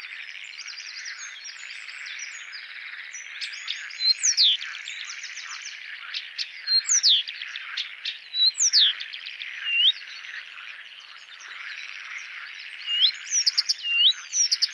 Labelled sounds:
Blyth's Reed Warbler (Acrocephalus dumetorum)